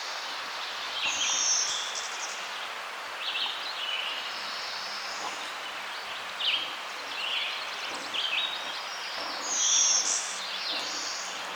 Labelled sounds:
Blue-winged Warbler (Vermivora cyanoptera)
- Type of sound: song
- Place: Shawnee State Forest, Scioto County, Ohio, United States
- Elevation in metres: 180
- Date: 2018-05-05 08:20